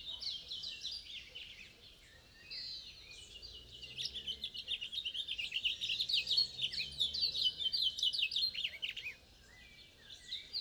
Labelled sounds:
House Finch (Haemorhous mexicanus)